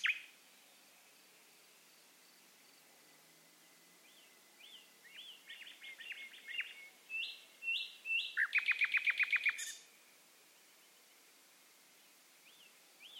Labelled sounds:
Common Nightingale (Luscinia megarhynchos)
- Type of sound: song